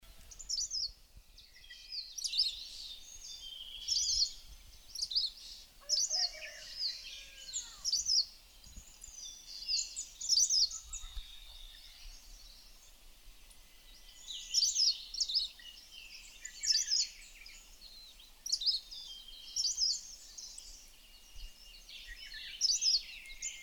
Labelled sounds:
Grey-hooded Warbler (Phylloscopus xanthoschistos)
- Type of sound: call, song
- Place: Chizami, Nagaland, India
- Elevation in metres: 1200
- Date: 2015-05-04 07:00